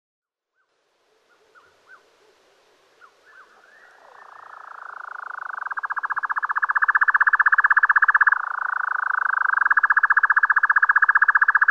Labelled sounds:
Square-tailed Nightjar (Caprimulgus fossii)
- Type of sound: song
- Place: Mutinondo Wilderness area, Northern Province, Zambia
- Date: 2016-09-13 05:15